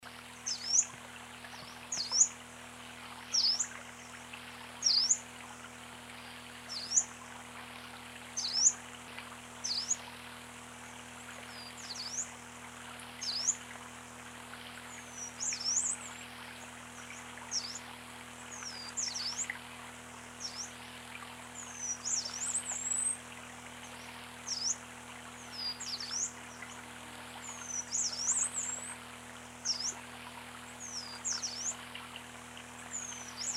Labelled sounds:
Yellow-browed Warbler (Phylloscopus inornatus)
- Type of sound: call, song
- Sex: male
- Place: Komsomolsky District, Khabarovsk Krai, Russian Federation
- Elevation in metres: 20
- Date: 1994-05-25 13:00